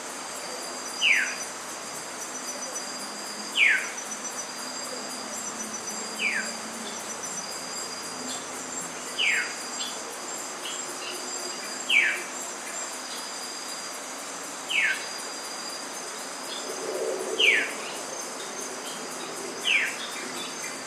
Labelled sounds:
Veery (Catharus fuscescens)
- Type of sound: call
- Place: Parque Estadual Lago Azul, Campo Mourão, Paraná, Brazil
- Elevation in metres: 650
- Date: 2021-02-06 18:30